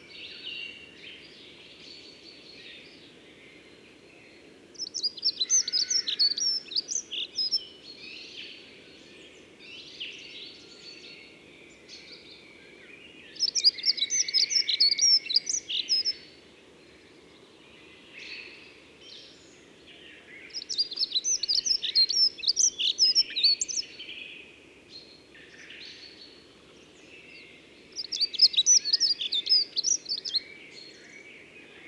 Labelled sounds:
Dunnock (Prunella modularis)
- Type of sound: song